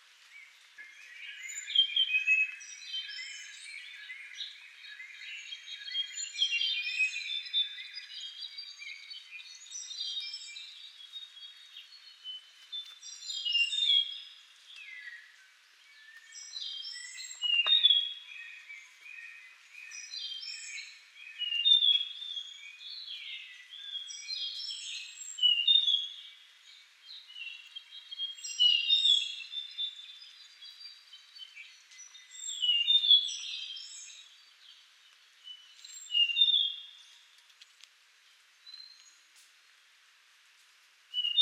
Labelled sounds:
White-breasted Wood Wren (Henicorhina leucosticta)
- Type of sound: song